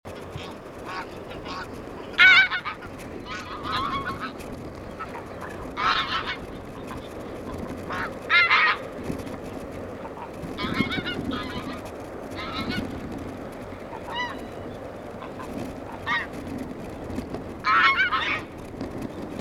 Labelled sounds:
Snow Goose (Anser caerulescens)
- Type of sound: alarm call, call, flight call
- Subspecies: caerulescens
- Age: adult
- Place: Crossapol, Eilean Cholla, Scotland, United Kingdom
- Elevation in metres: 20
- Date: 2021-11-15 11:35
- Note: A flock of 6 naturalised birds taking off from a pool in a field they had been feeding in